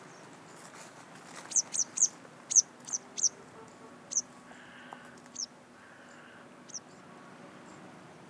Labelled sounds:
Eastern Yellow Wagtail (Motacilla tschutschensis)
- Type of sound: call
- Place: Amarapura, Mandalay, Myanmar
- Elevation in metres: 70
- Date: 2019-10-28 12:24